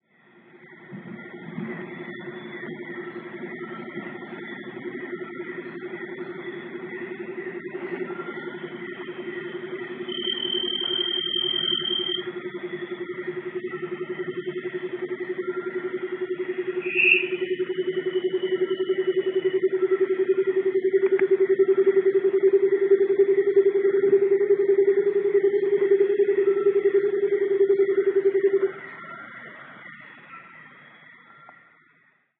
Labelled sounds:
White-fronted Scops Owl (Otus sagittatus)
- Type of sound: call
- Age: adult
- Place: Tasik Pedu, Malaysia
- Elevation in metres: 130
- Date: 2023-07-22 22:00